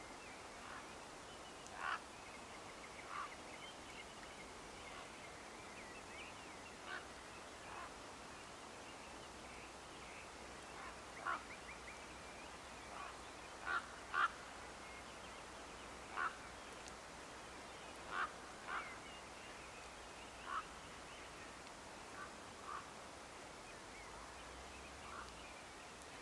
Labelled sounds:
Northern Raven (Corvus corax)
- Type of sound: flight call
- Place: Carolles, Manche, Normandie, France
- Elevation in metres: 60
- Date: 2022-06-15 05:00